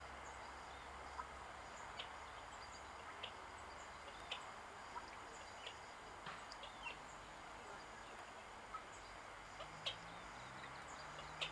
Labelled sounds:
Tasmanian Nativehen (Tribonyx mortierii)
- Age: juvenile
- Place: Deloraine, Meander Valley Council, Tasmania, Australia
- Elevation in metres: 260
- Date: 2007-02-25 14:30
- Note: quiet call, lying down, throwing back head, mouth wide, calls right before closing, Unsure if begging, parents present but they were not that close. Can send video if anyone wants it